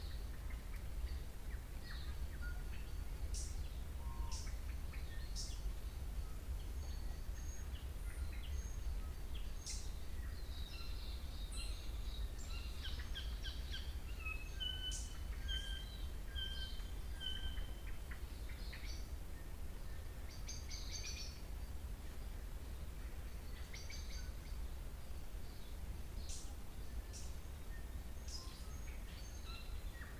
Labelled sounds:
Stitchbird (Notiomystis cincta)
- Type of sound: call
- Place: Rotokare Scenic Reserve (near Rawhitiroa), South Taranaki District, Taranaki, New Zealand
- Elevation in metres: 190
- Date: 2017-05-02 16:45